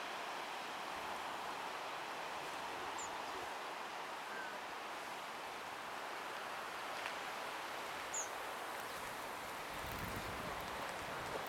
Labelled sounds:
Olive-backed Pipit (Anthus hodgsoni)
- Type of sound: flight call
- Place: Flamborough Head, East Yorkshire, UK, United Kingdom
- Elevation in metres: 40
- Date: 2020-10-14 09:00